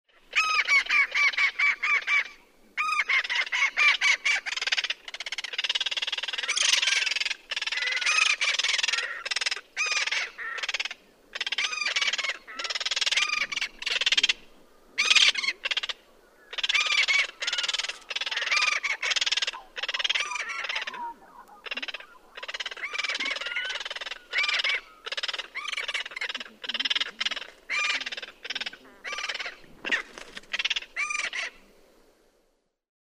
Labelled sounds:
Brown Falcon (Falco berigora)
- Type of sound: call
- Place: Deniliquin area, New South Wales, Australia
- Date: 2023-10-16 18:00